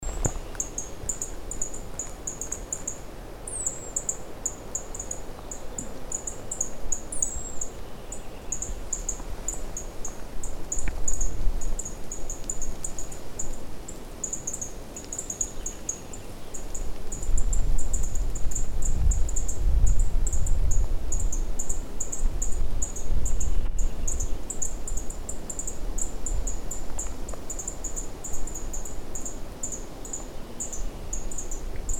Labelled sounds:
Rustic Bunting (Emberiza rustica)
- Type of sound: alarm call
- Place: Oulanka National Park, Northern Ostrobothnia, Finland
- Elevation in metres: 280
- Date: 2012-06-20 17:00
- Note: alarm calls of a pair, close to their nest site